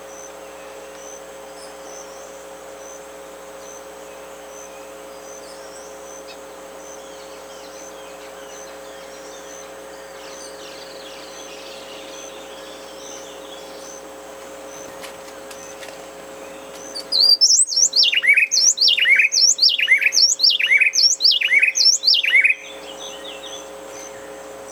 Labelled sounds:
Canebrake Wren (Cantorchilus zeledoni)
- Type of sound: song
- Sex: female, male
- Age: adult
- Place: La Virgen, Sarapiqui, Heredia Province, Costa Rica
- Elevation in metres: 190
- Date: 2024-02-04 15:30